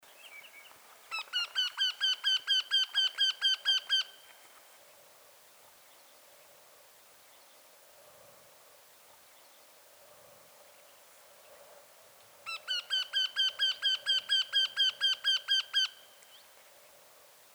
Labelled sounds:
Eurasian Wryneck (Jynx torquilla)
- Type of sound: song
- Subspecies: chinensis
- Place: Baga Bogt, Baruunbayan-Ulaan, Övörkhangai, Mongolia
- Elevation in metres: 2300
- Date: 2019-05-29 08:25